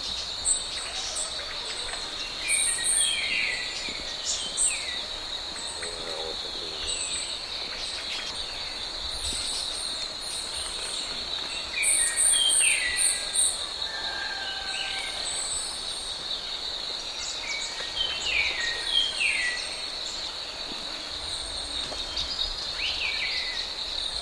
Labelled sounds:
Philippine Bulbul (Hypsipetes philippinus)
- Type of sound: call